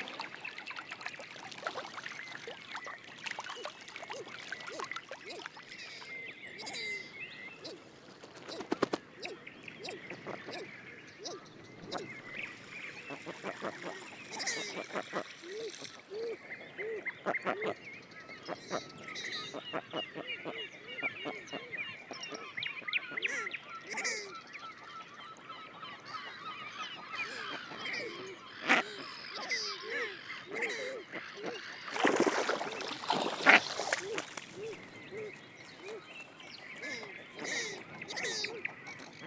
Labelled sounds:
Red-breasted Merganser (Mergus serrator)
- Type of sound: song